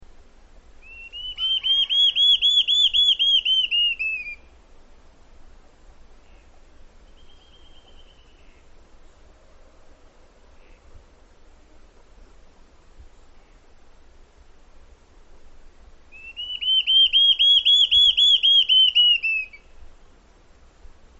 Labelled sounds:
Large-tailed Antshrike (Mackenziaena leachii)
- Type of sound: song
- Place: São José dos Campos-São Paulo, Brazil
- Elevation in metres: 1
- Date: 2010-10-15 12:00